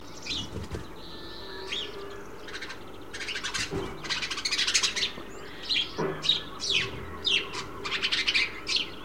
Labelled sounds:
House Sparrow (Passer domesticus)
- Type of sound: call
- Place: Straumsbukta SNI, Norway
- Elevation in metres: 25
- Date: 2012-01-21 12:00